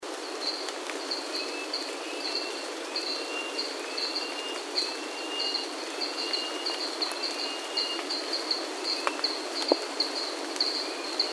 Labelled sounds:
Crossley's Vanga (Mystacornis crossleyi)
- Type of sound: song
- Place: Ranomafana trail, Ranomafana NP, Fianarantsoa Prov., Madagascar
- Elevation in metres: 1000
- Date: 2008-11-19 08:40
- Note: Response to whistled imitation. Rain